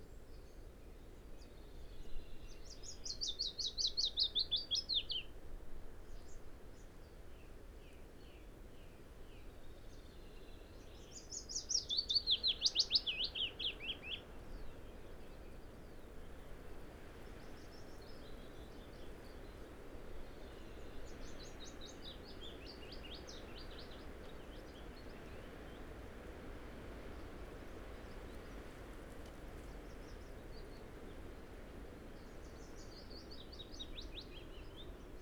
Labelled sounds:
Willow Warbler (Phylloscopus trochilus)
- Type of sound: song
- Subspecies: trochilus
- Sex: male
- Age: adult
- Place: Ryedale District (near West Lutton), North Yorkshire, England, United Kingdom
- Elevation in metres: 90
- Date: 2022-04-16 07:24